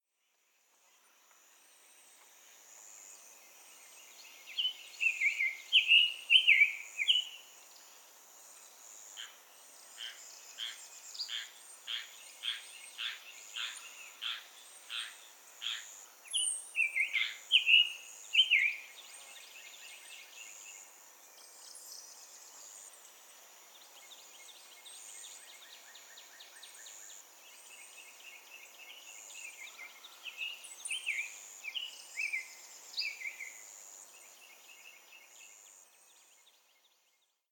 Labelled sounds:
Summer Tanager (Piranga rubra)
- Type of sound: song
- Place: Skidaway Island, Chatham County, GA USA, United States
- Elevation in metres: 0
- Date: 2020-05-28 07:00